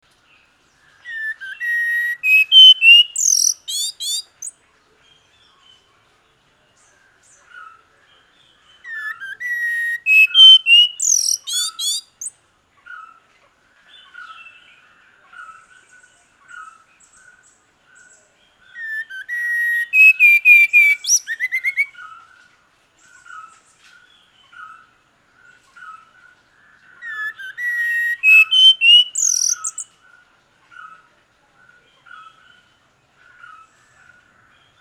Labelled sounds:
Spot-winged Thrush (Geokichla spiloptera)
- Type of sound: song
- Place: Kitulgala, Sri Lanka
- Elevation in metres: 80
- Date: 2014-03-26 16:30
- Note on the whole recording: song in response to playback from the same bird as in XC190807